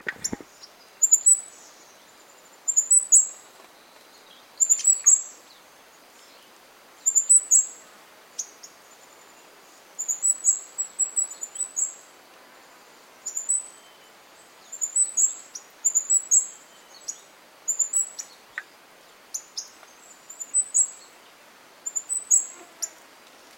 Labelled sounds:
Black-fronted Flowerpecker (Dicaeum igniferum)
- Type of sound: song
- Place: Subo, Apui, Alor, Indonesia
- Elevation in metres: 1100
- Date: 2009-12-06 08:00
- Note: Thanks James Eaton for ID confirmation [and change from D.igniferum to this bird.] I think i did see this bird flying in the canopy, but not well enough to ID. Think I excited when first heard this, but did'nt make sufficient comparisons. It is therefore another new resident passerine for Alor - and another montane species!. May be the 1st new island record for this taxon in a long time - should be on Wetar Update 27 May 2019. Changed back to Dicaeum igniferum